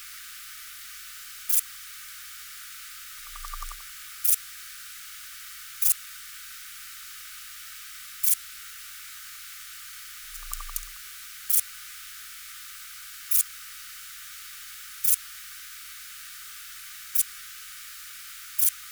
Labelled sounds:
Maquis Bush-cricket (Rhacocleis silvestrii)
- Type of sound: calling song